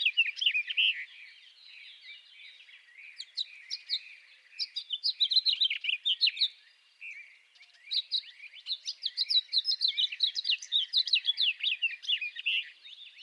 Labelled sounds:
House Finch (Haemorhous mexicanus)